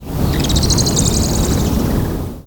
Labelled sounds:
Buff-winged Cinclodes (Cinclodes fuscus)
- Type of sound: call, drumming
- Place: Tranque La Cadellada, Batuco, Región Metropolitana, Chile
- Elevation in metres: 500
- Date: 2019-06-23 11:30